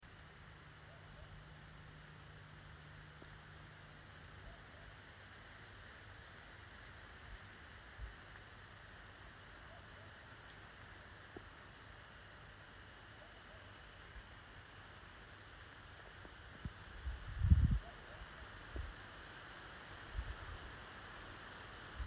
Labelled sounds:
Barking Owl (Ninox connivens)
- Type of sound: song
- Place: Pine Creek, Victoria Daly Region, Northern Territory, Australia
- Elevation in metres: 200
- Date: 2023-07-03 23:00